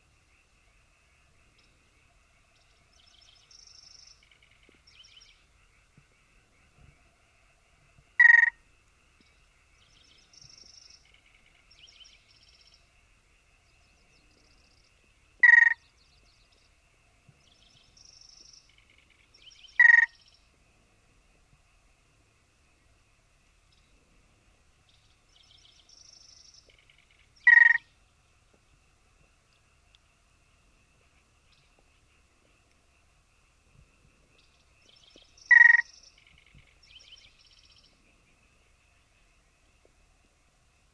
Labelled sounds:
Swinhoe's Rail (Coturnicops exquisitus)
- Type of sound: song